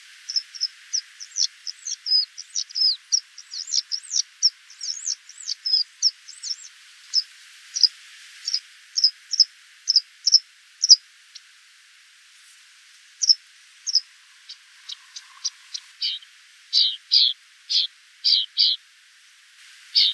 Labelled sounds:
Paddyfield Warbler (Acrocephalus agricola)
- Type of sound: song